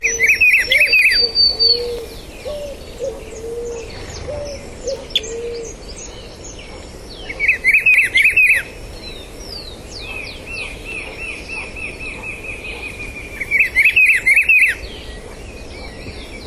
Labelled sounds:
Rufous-browed Peppershrike (Cyclarhis gujanensis)
- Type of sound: song
- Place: Boca del Arroyo San Antonio. Salto, Uruguay
- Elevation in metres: 14
- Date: 2010-12-20